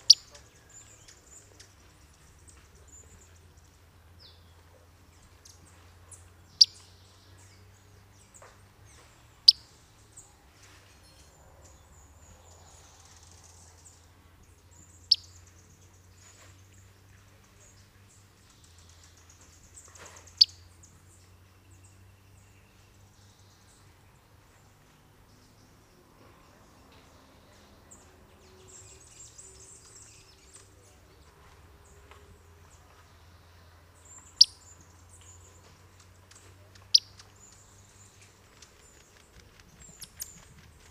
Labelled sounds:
Snowy-throated Kingbird (Tyrannus niveigularis)
- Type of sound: call